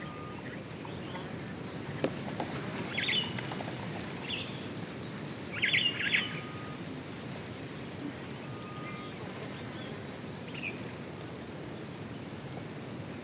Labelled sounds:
Cape Starling (Lamprotornis nitens)
- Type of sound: call